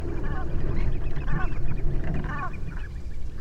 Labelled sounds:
Brant Goose (Branta bernicla)
- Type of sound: call
- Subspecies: nigricans
- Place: Paredones, Ahome, Sinaloa, Mexico
- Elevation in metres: 0
- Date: 2020-01-28 10:30